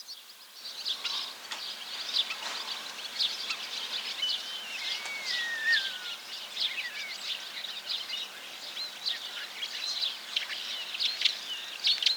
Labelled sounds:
Common Starling (Sturnus vulgaris)
- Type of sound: song
- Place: Michelbouch, Luxembourg
- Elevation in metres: 360
- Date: 2004-08-03 08:00